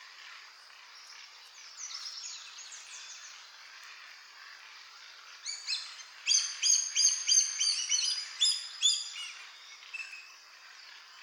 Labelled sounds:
Common Black Hawk (Buteogallus anthracinus)
- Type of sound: song